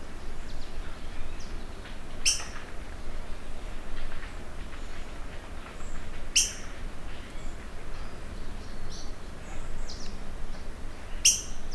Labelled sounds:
Black-headed Grosbeak (Pheucticus melanocephalus)
- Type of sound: call